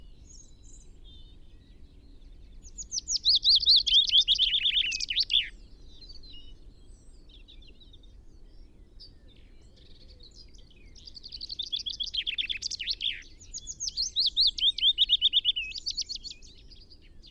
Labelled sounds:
Willow Warbler (Phylloscopus trochilus)
- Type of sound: song
- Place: Ryedale District (near Helperthorpe), North Yorkshire, England, United Kingdom
- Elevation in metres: 90
- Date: 2016-05-11 08:48